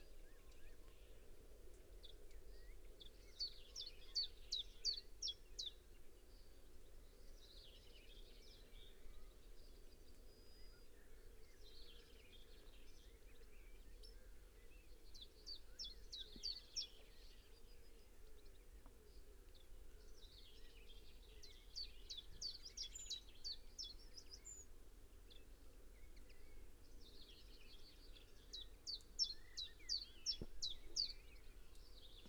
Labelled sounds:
Common Chiffchaff (Phylloscopus collybita)
- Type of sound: song